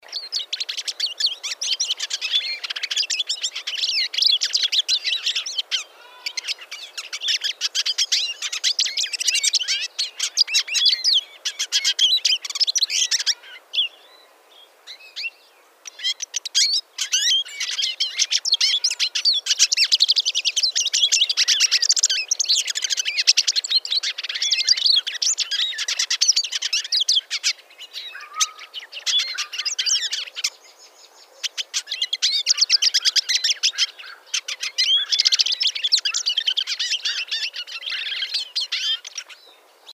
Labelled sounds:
Hooded Siskin (Spinus magellanicus)
- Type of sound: song
- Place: Ondores, Junin, Peru
- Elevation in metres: 4100
- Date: 2009-11-18 18:00